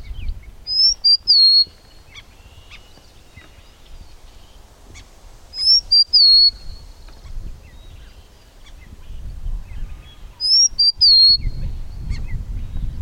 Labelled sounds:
Rufous-naped Lark (Mirafra africana)
- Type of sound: song